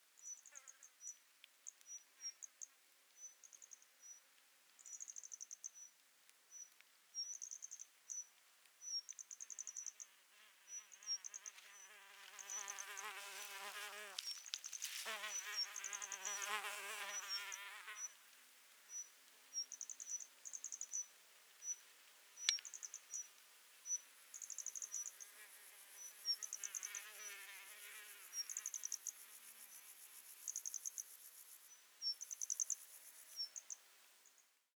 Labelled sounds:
Blue-capped Redstart (Phoenicurus coeruleocephala)
- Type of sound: call